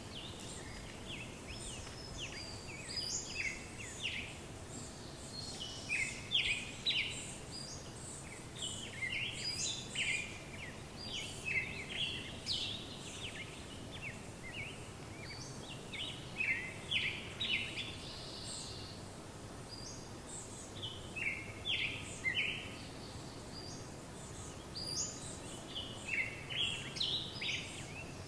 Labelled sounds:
Black-headed Grosbeak (Pheucticus melanocephalus)